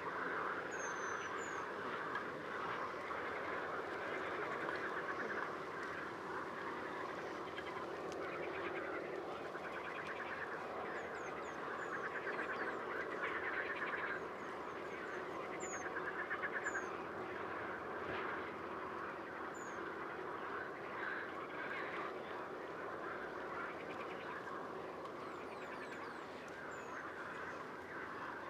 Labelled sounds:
Black-headed Penduline Tit (Remiz macronyx)
- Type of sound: call